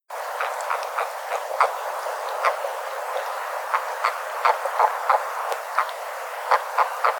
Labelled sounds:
Spiny Toad (Bufo spinosus)
- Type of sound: advertisement call
- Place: Castelnau-le-Lez, Hérault, Occitanie, France
- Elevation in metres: 40
- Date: 2017-03-29 22:00